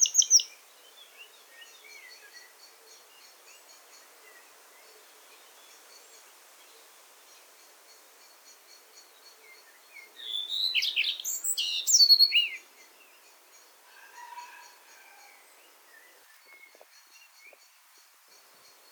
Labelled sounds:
Common Redstart (Phoenicurus phoenicurus)
- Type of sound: song